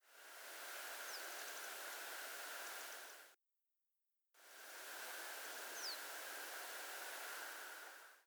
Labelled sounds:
Common Reed Bunting (Emberiza schoeniclus)
- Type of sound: flight call
- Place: Tychy Hetmańska (near Tychy), Tychy, śląskie, Poland
- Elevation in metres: 260
- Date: 2019-10-13 06:29
- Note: Nocturnal recording in the city, high pass filter 2500 Hz 6 dB, ZOOM H1n